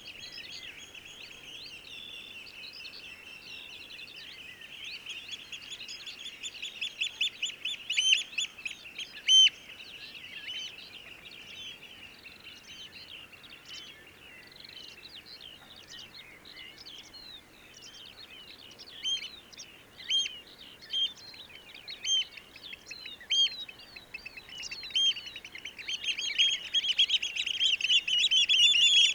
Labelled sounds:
Eurasian Oystercatcher (Haematopus ostralegus)